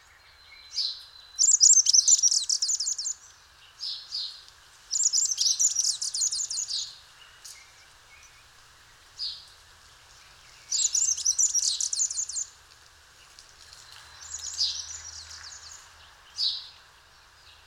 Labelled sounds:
Cinnamon-bellied Flowerpiercer (Diglossa baritula)
- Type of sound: song